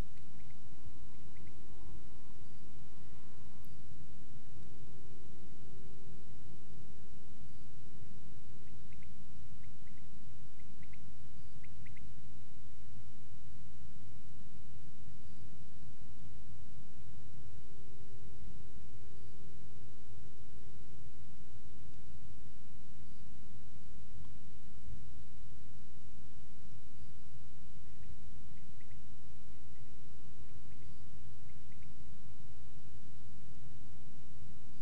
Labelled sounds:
Common Quail (Coturnix coturnix)
- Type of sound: song